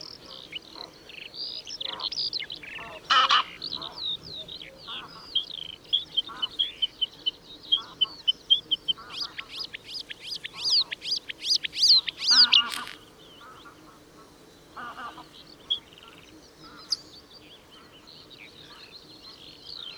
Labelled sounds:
Bluethroat (Luscinia svecica)
- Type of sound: song